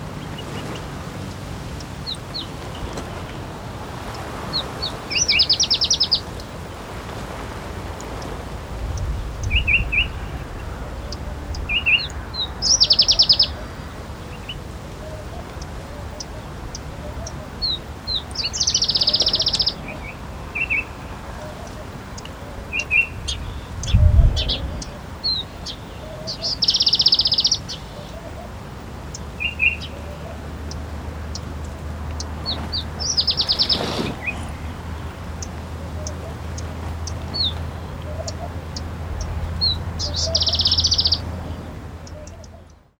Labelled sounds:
Palestine Sunbird (Cinnyris osea)